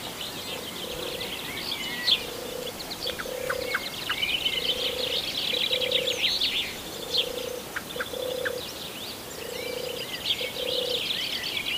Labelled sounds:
European Turtle Dove (Streptopelia turtur)
- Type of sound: song
- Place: Tierra de Barros (near Hornachos), Badajoz, Extremadura, Spain
- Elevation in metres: 650
- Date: 2020-05-23 10:00